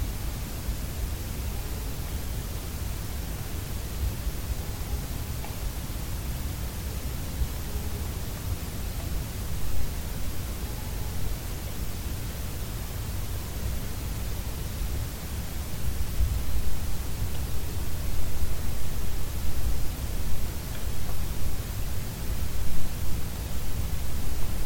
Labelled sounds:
Boreal Owl (Aegolius funereus)